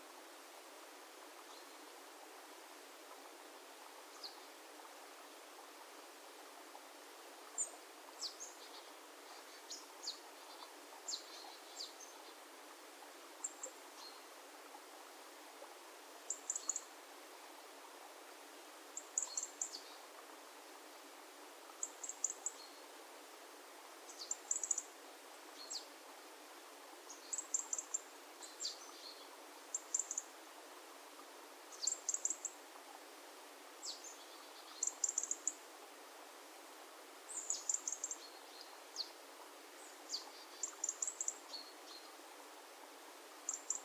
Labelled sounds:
Marsh Tit (Poecile palustris)
- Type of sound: call